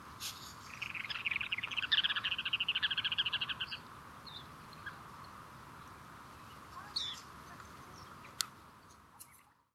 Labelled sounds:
Ruddy Turnstone (Arenaria interpres)
- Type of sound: call
- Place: La Faute-sur-Mer, Vendée, Pays de la Loire, France
- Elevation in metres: 0
- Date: 2020-09-16 11:30
- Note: Calls during a quarrel between 2 turnstones